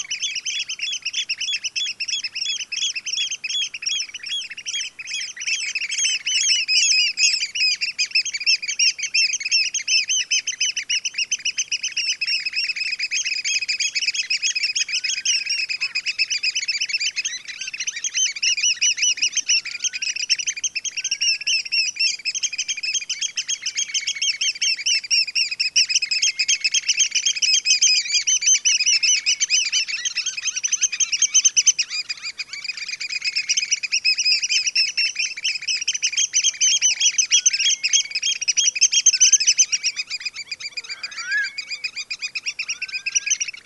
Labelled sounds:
Eurasian Oystercatcher (Haematopus ostralegus)
- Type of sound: flight call